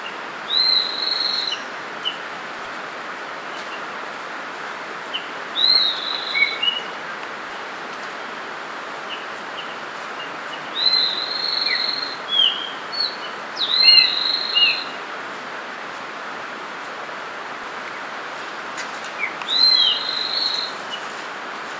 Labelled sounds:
Cliff Flycatcher (Hirundinea ferruginea)
- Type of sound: song
- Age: adult
- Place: Alto Paraíso de Goiás, Alto Paraíso de Goiás, Goiás, Brazil
- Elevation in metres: 1200
- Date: 2021-06-23 17:44